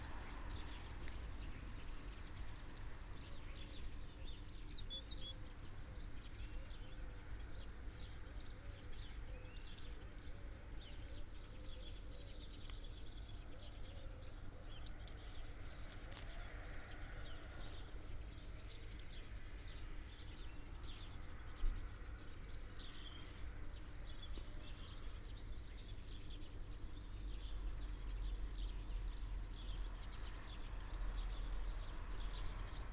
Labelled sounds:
Great Tit (Parus major)
- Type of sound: call
- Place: Ryedale District (near Helperthorpe), North Yorkshire, England, United Kingdom
- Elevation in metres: 80
- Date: 2017-01-25 08:58
- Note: Great tit calls ... not filtered ... parabolic ... background noise